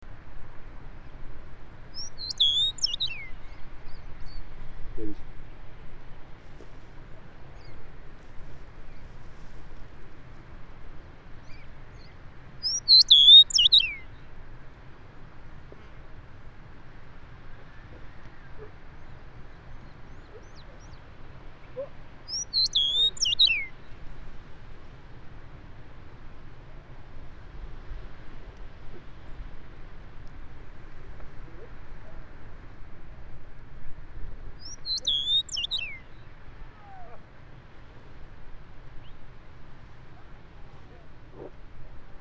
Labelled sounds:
Eastern Meadowlark (Sturnella magna)
- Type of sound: song
- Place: Rangel, Mérida, Venezuela
- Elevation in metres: 3500
- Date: 2009-02-16 08:30